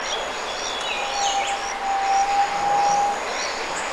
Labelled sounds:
Slaty-breasted Tinamou (Crypturellus boucardi)
- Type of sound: song
- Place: Palenque ruins, Chiapas, Mexico
- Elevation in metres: 50
- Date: 2003-04-08 09:00
- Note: ID certainty 100%. (Archiv. tape 162 side B track 11 seq. B)